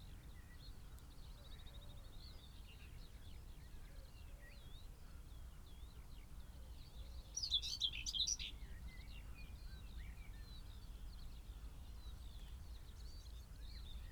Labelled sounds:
Common Whitethroat (Curruca communis)
- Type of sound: song